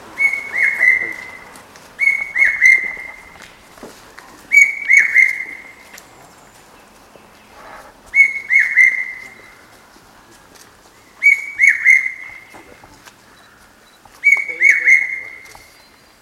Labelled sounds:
Dark Hawk-Cuckoo (Hierococcyx bocki)
- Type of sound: song
- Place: Mount Kinabalu, Silau Silau Trail, Sabah, Borneo, Malaysia
- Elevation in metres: 1600
- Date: 2018-02-28 14:00